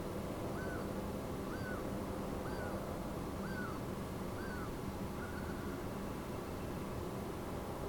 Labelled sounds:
Great Spotted Cuckoo (Clamator glandarius)
- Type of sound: nocturnal flight call
- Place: Lattes, Hérault, Occitanie, France
- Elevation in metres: 10
- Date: 2020-03-22 23:30